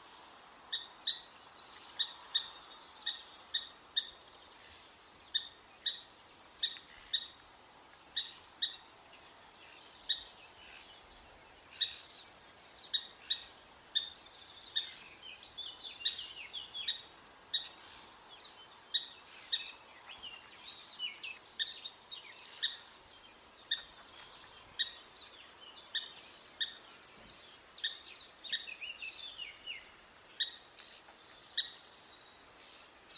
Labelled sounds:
Water Rail (Rallus aquaticus)
- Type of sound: alarm call